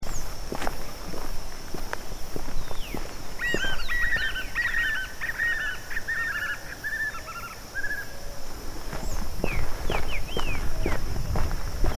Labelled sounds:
White-eared Puffbird (Nystalus chacuru)
- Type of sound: song
- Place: Camino de acceso a estancia Virocay (Ruta 174), Argentina
- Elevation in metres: 70
- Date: 2011-11-30